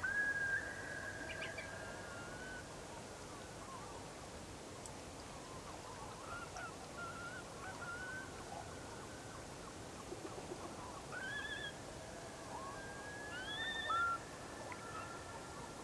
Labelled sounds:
Eurasian Curlew (Numenius arquata)